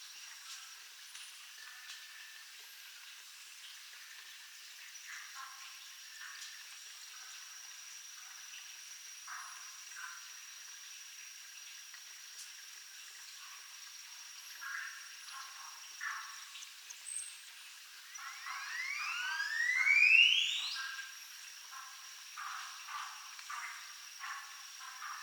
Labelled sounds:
Highland Guan (Penelopina nigra)
- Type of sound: song